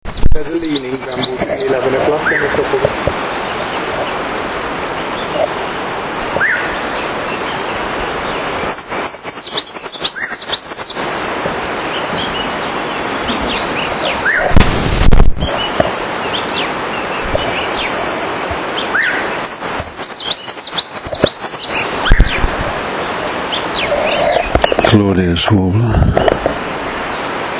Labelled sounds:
Hartert's Leaf Warbler (Phylloscopus goodsoni)
- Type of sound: song
- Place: Wuyishan, Jiangxi, China
- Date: 2012-05-23